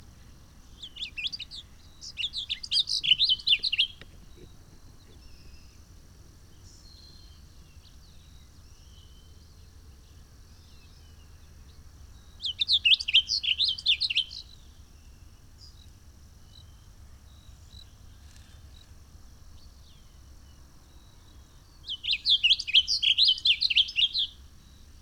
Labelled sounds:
Blue Grosbeak (Passerina caerulea)
- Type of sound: song
- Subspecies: eurhyncha
- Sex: male
- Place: Presa San Ildefonso, Aculco, Estado de México, Mexico
- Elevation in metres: 2300
- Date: 2017-08-18 09:00
- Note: wildtgronics mono amplified DR05 audacity, amplified and Aufilter Male immature with only blue head